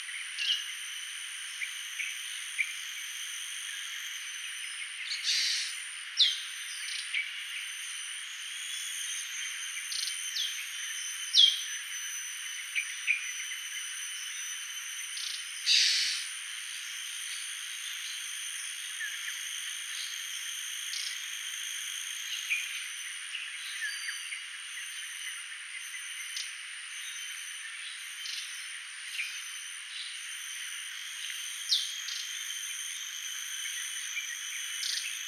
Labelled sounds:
Taiga Flycatcher (Ficedula albicilla)
- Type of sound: call
- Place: West Coast Park, Singapore
- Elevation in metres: 10
- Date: 2020-02-22 10:58
- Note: Response to XC239802. All uploads of Taiga Flycatcher by me from West Coast Park on the same day are from the same individual